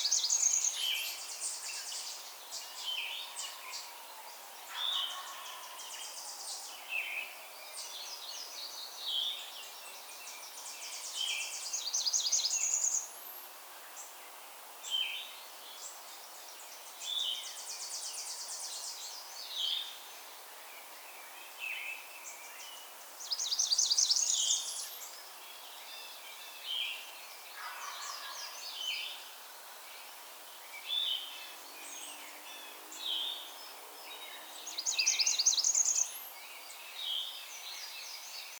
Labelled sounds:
Blackburnian Warbler (Setophaga fusca)
- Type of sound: song